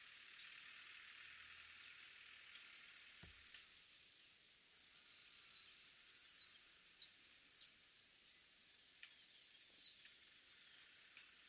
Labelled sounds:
Great Tit (Parus major)